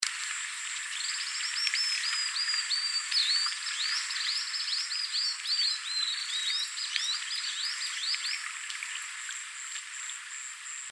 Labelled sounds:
Brown Jacamar (Brachygalba lugubris)
- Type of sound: duet, song
- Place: Sacha Lodge, Sucumbios, Ecuador
- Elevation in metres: 250
- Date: 2009-02-25 15:00
- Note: Response to playback from two of three birds perched in the dead crowns of trees overhanging Napo. When vocalizing, they dip their bills down and flag their tails upwards (like Monasa)